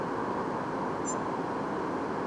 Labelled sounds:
Spotted Flycatcher (Muscicapa striata)
- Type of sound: nocturnal flight call
- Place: Savigny-sur-Orge, Essonne, Île-de-France, France
- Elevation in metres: 50
- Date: 2020-04-29 01:51